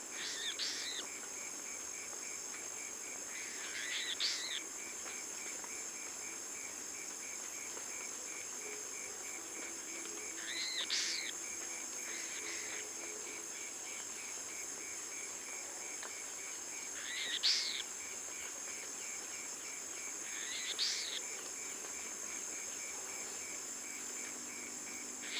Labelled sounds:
Blue-and-white Kingfisher (Todiramphus diops)
- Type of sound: begging call